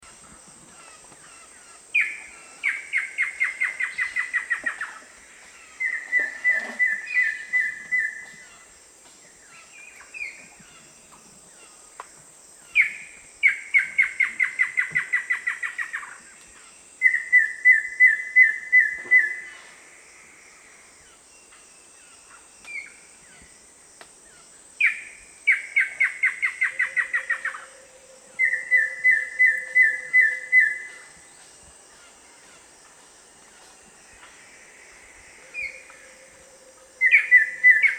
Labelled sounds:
White-lined Antbird (Myrmoborus lophotes)
- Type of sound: song
- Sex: male
- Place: Rio Chandless - Parque Estadual Chandless, Manoel Urbano - Acre, Brazil
- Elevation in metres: 180
- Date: 2019-05-07 07:00